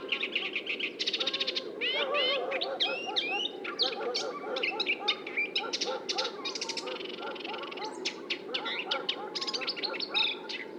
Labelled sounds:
Thick-billed Warbler (Arundinax aedon)
- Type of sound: song